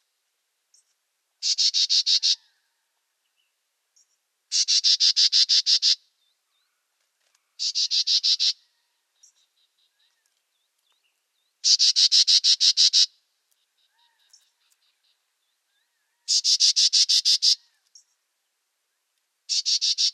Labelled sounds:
Black-tailed Gnatcatcher (Polioptila melanura)